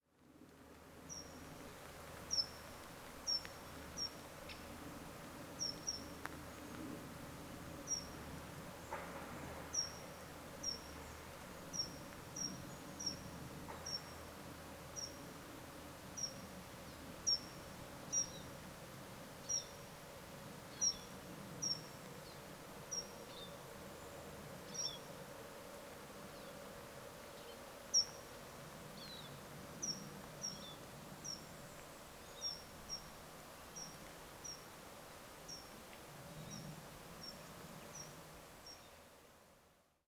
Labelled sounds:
Dunnock (Prunella modularis)
- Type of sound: call
- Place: Naturpark Stromberg-Heuchelberg, Baden-Württemberg, Germany
- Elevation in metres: 280
- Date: 2016-10-15 14:00